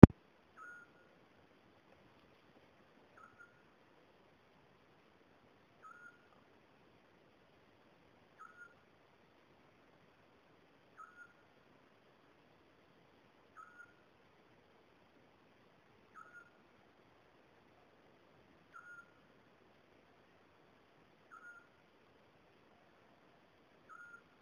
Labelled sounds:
Eurasian Scops Owl (Otus scops)
- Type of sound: call
- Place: Albeștii Pământeni, Comuna Albeștii de Argeș, Județul Argeș, Romania
- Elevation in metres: 500
- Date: 2019-07-29 22:30